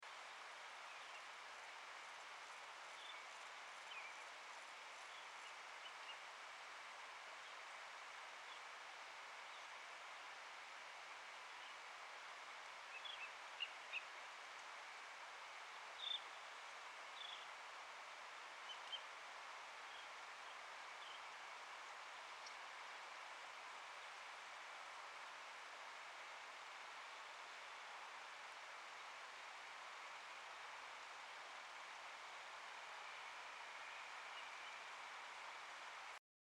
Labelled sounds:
Curlew Sandpiper (Calidris ferruginea)
- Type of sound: nocturnal flight call
- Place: Arrondissement de Bagnères-de-Bigorre (near Pailhac), Hautes-Pyrénées, Occitanie, France
- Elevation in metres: 950
- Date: 2021-08-02 23:30
- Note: A small group emitting usual flight calls as well as short social calls